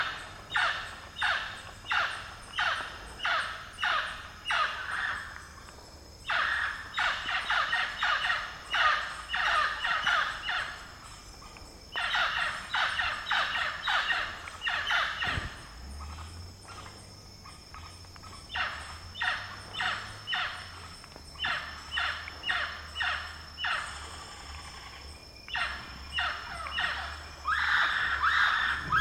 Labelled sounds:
Southern Mealy Amazon (Amazona farinosa)
- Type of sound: call
- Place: Feijó, Acre - Gleba Afluente, Brazil
- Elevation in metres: 220
- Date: 2017-08-15 05:30